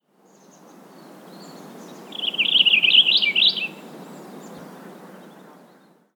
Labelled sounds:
Purple Finch (Haemorhous purpureus)
- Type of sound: song
- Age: adult
- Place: Cambria, San Luis Obispo County, California, United States
- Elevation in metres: 70
- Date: 2022-06-11 17:55
- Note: (iXY Röde cardioid stereo mic, iphone 5s, Voice Record Pro app)